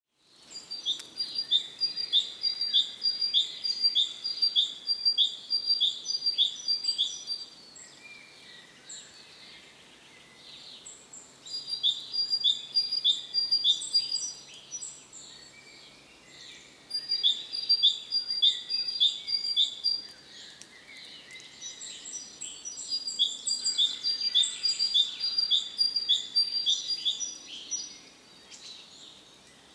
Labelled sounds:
Great Tit (Parus major)
- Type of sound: song
- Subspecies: intermedius
- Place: Darkesh, Maneh Va Samalqan, North Khorasan Province, Iran
- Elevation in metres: 1600
- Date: 2022-04-30 14:50